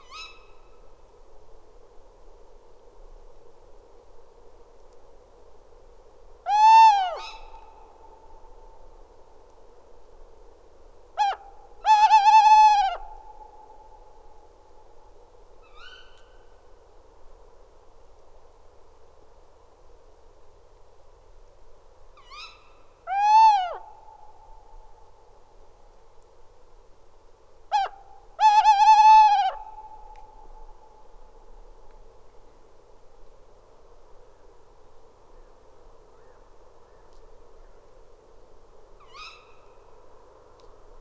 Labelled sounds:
Tawny Owl (Strix aluco)